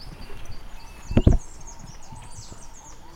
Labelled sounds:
Loja Tyrannulet (Zimmerius flavidifrons)
- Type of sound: call
- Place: Reserva El Tundo, Sozoranga, Loja, Ecuador
- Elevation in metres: 1700
- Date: 2020-02-07 09:29